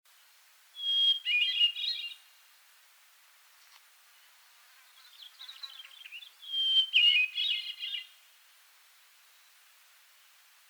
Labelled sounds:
Hermit Thrush (Catharus guttatus)
- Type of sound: song
- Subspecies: sequoiensis
- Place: Observatorio area, Sierra San Pedro Martir, Baja California, Mexico
- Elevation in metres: 2600
- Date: 2001-06-15 13:25
- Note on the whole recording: individual No 2, 2nd recording of it